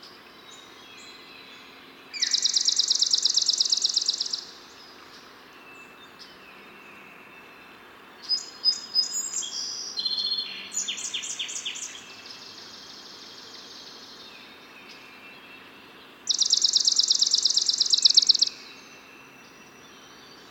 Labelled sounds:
Swamp Sparrow (Melospiza georgiana)
- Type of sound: song
- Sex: male
- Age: adult
- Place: Cow Path Lane, Hollis, Hillsborough County, New Hampshire, United States
- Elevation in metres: 90
- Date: 2021-04-29 05:30